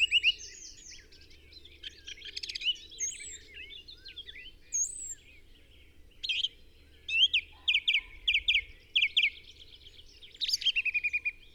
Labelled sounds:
Song Thrush (Turdus philomelos)
- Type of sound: song